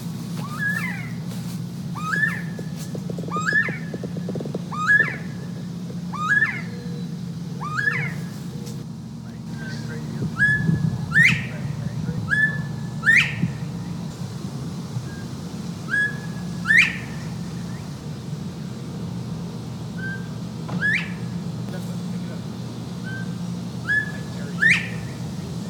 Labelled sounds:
Northern Bobwhite (Colinus virginianus)
- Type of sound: call
- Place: Los Angeles, Los Angeles County, California, United States
- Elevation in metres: 300
- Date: 2020-07-04 19:00
- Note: Unknown bird call that I can't identify. First had a loud, long call, then followed by repeated two & three part calls. Very loud, seemed to be coming from a row of pine trees on the hillside below me, about 10-20 meters away. Sound location seemed to vary a couple of times between trees, but I never saw the bird flying between. Recording is edited down from about five minutes to isolate just the calls, which were 25-45 seconds apart. One app tried to identify it either as human or Canada Goose - obviously neither is correct. Most curious if anyone can help to ID. Thanks!